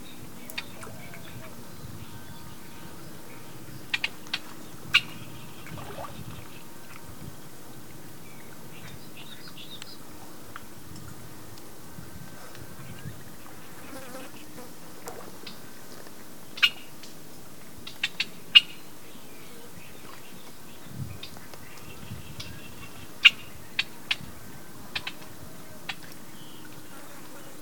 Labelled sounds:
Clamorous Reed Warbler (Acrocephalus stentoreus)
- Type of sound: call
- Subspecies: brunnescens
- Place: Filim, Al Wusta Governorate, Oman
- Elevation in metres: 0
- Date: 2022-03-16 08:30